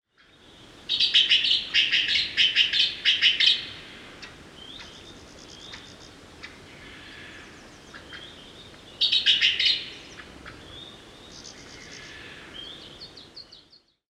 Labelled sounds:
Yellow-billed Blue Magpie (Urocissa flavirostris)
- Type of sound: call
- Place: near Mangengoth, Helambu region, Nepal
- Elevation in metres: 3300
- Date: 2023-03-08 08:00